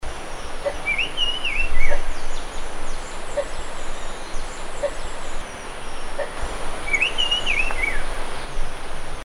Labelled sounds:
Sikkim Wedge-billed Babbler (Stachyris humei)
- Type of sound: song
- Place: Eaglenest Wildlife Sanctuary, Arunachal Pradesh, India
- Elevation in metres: 1300
- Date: 2011-04-21 14:10
- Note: This is Sikkim Wedge-billed Wren-Babbler